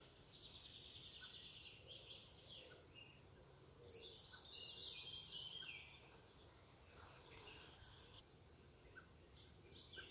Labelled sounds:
Common Blackbird (Turdus merula)
- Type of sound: call
- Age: adult
- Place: Lindholmen, Sweden
- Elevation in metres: 30
- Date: 2021-06-18 07:30